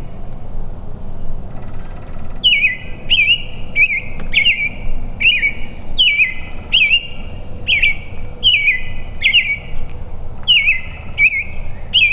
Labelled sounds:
American Robin (Turdus migratorius)
- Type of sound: song